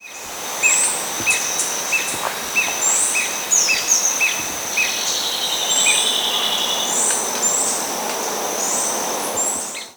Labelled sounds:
White-throated Manakin (Corapipo gutturalis)
- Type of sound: song
- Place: Roura, Montagne des Chevaux, French Guiana
- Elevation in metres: 110
- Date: 2020-03-16 09:00